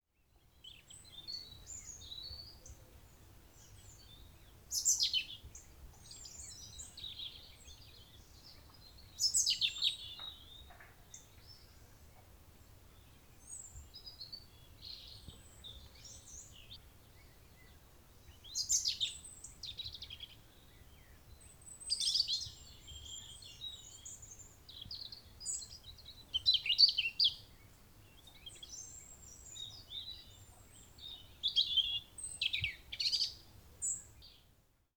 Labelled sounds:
European Robin (Erithacus rubecula)
- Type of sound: call, song
- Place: Acquapendente, Province of Viterbo, Lazio, Italy
- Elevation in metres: 400
- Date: 2022-10-27 15:00